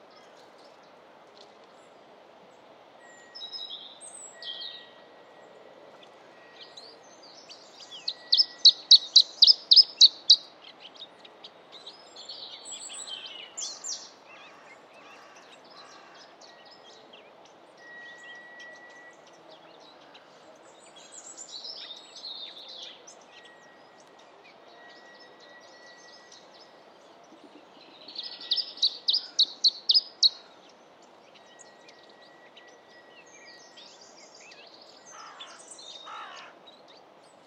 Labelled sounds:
Iberian Chiffchaff (Phylloscopus ibericus)
- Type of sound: subsong